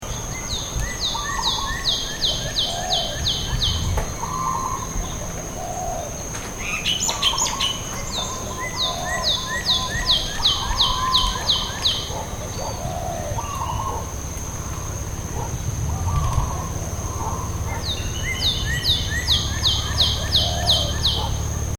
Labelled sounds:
Northern Cardinal (Cardinalis cardinalis)
- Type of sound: song
- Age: adult
- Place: Island of Hawai'i (near Keaau), Hawaii County, Hawaii, United States
- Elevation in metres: 90
- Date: 2016-06-29 18:00
- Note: Also probable Common Myna in background. Recorded with Zoom H2N in .wav format; normalized